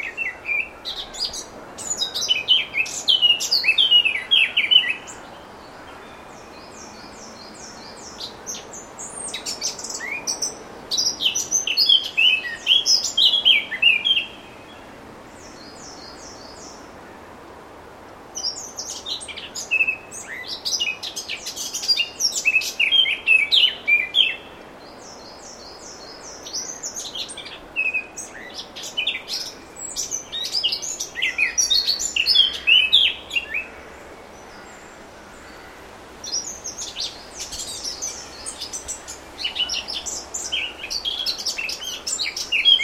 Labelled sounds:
Eurasian Blackcap (Sylvia atricapilla)
- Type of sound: song